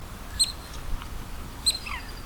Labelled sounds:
Long-billed Dowitcher (Limnodromus scolopaceus)
- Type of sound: call
- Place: Lago San Pablo, Otavalo, Imbabura, Ecuador
- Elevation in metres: 2800
- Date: 2012-03-22 10:30